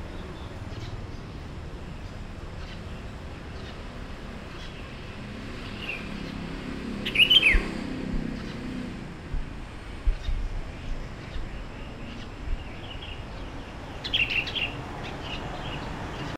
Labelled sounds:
Sooty-headed Bulbul (Pycnonotus aurigaster)
- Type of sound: song